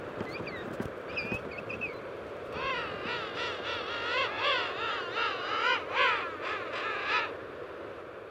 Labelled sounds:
King Penguin (Aptenodytes patagonicus)
- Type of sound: call
- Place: Bahia Inutil, San Clemente, XII Region, Chile
- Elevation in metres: 0
- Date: 2015-04-15 15:00
- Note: adults calling, high pitched call juvenile